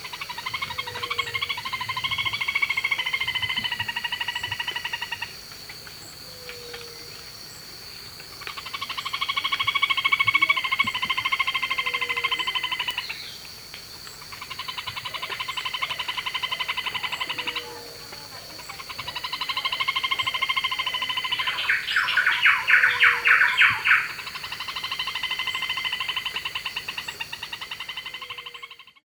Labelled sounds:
Black-banded Crake (Laterallus fasciatus)
- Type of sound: song